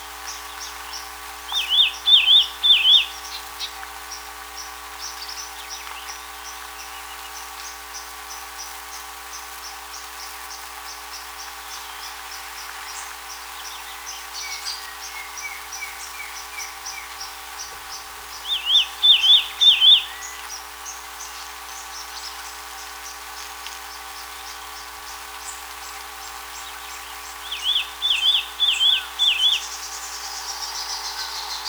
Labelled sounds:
Grey-eyed Greenlet (Hylophilus amaurocephalus)
- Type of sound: song
- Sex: male
- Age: adult
- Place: Boa Nova, State of Bahia, Brazil
- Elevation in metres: 750
- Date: 2022-09-20 06:00